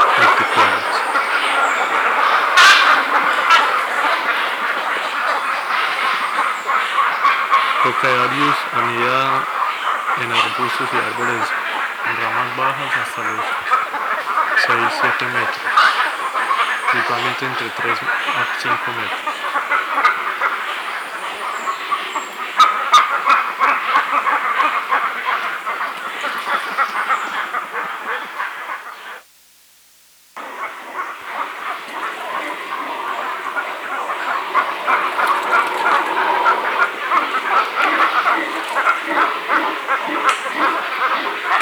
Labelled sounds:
Boat-billed Heron (Cochlearius cochlearius)
- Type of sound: call